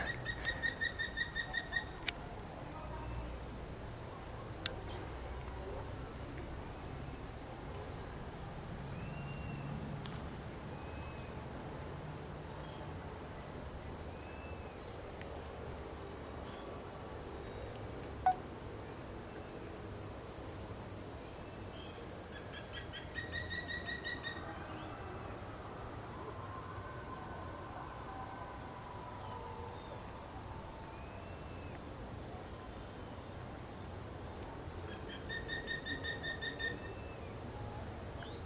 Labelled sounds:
Spot-breasted Woodpecker (Colaptes punctigula)
- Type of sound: song
- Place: Sabaneta, Antioquia, Colombia
- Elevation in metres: 1700
- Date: 2013-12-01 15:39
- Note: Perched in a branch of Mangifera indica